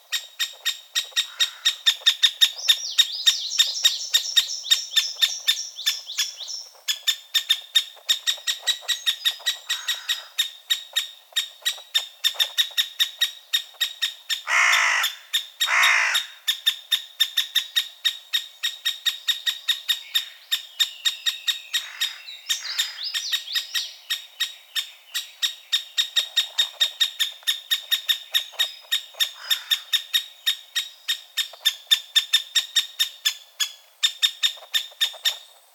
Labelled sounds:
Great Spotted Woodpecker (Dendrocopos major)
- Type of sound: alarm call